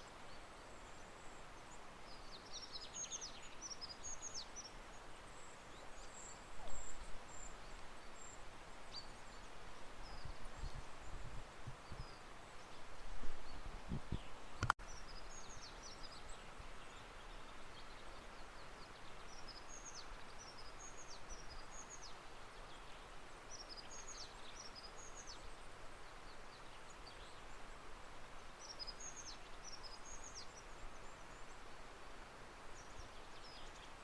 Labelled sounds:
European Crested Tit (Lophophanes cristatus)
- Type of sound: song